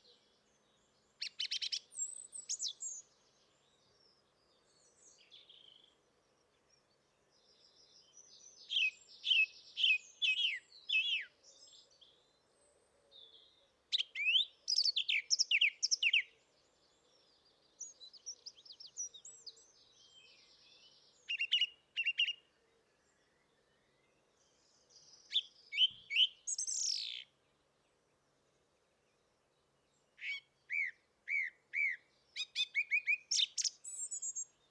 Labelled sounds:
Song Thrush (Turdus philomelos)